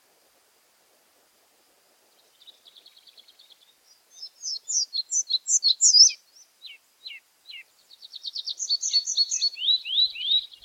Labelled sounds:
Semicollared Flycatcher (Ficedula semitorquata)
- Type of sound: song